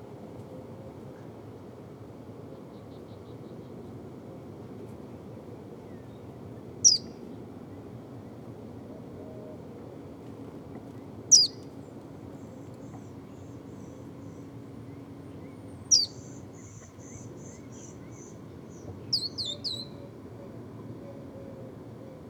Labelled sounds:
Verdin (Auriparus flaviceps)